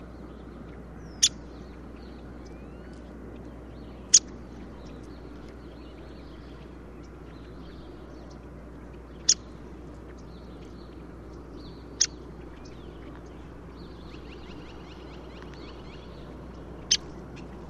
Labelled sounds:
Ladder-backed Woodpecker (Dryobates scalaris)
- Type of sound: call
- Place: Cibola, Arizona, United States
- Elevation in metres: 75
- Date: 2008-01-09 07:00